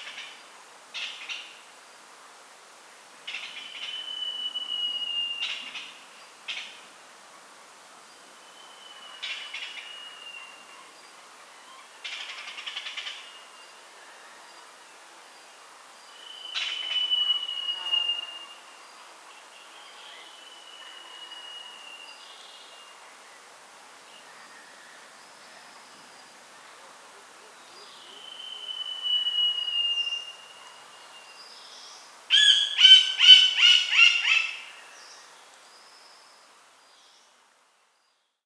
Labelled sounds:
Bay Woodpecker (Blythipicus pyrrhotis)